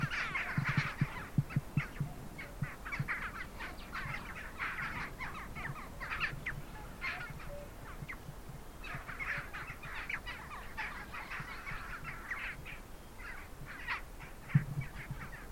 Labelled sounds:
Daurian Jackdaw (Coloeus dauuricus)
- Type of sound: flight call
- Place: Mungunmorit, Tov, Mongolia
- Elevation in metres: 1400
- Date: 2016-06-04 21:00